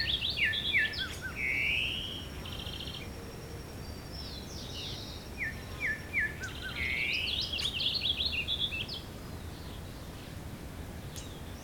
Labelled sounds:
Southern Yellowthroat (Geothlypis velata)
- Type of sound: song